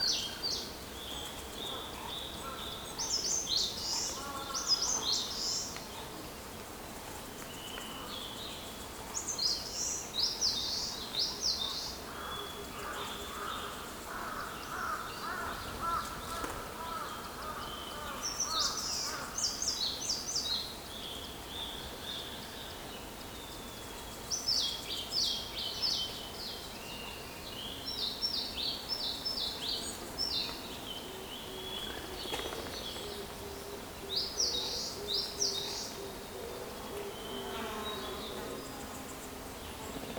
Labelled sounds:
Eastern Crowned Warbler (Phylloscopus coronatus)